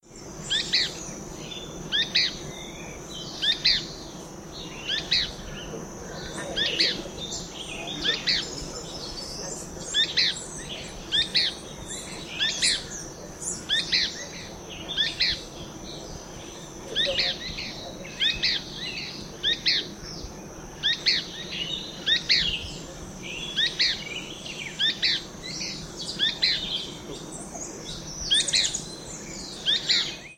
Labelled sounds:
Pale-breasted Spinetail (Synallaxis albescens)
- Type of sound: song
- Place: Azulita area Merida, Venezuela
- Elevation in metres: 2500
- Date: 2010-01-10 00:00